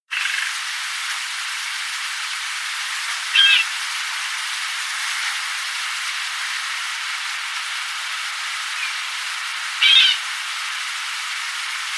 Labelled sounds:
Virginia Rail (Rallus limicola)
- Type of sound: begging call, call
- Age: juvenile
- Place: Pintail Lake, Show Low, Navajo County, Arizona, United States
- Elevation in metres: 1900
- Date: 2015-09-12 13:00
- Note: Same bird(s) as XC292115 and XC292117. Amplification, low and high pass filters used in Audacity